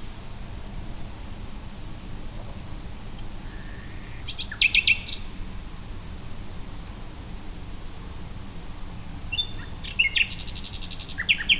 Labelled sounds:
Common Nightingale (Luscinia megarhynchos)
- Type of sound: song